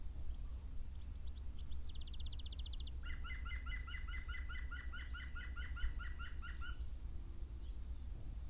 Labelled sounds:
European Green Woodpecker (Picus viridis)
- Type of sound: alarm call, call, flight call, song
- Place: Filey, North Yorkshire, England, United Kingdom
- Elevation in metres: 40
- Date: 2021-05-02 09:48